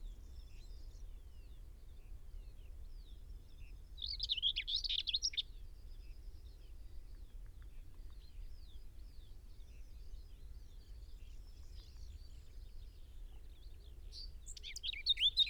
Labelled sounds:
Common Whitethroat (Curruca communis)
- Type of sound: song